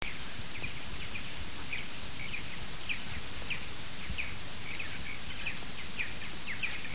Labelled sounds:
Lacrimose Mountain Tanager (Anisognathus lacrymosus)
- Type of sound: song
- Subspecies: yariguierum
- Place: Lepipuerto, Serrania de los Yariguies, Colombia
- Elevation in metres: 2900